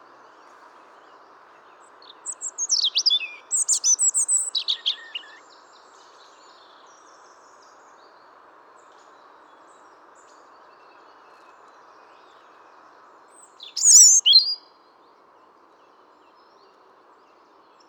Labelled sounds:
European Robin (Erithacus rubecula)
- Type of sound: song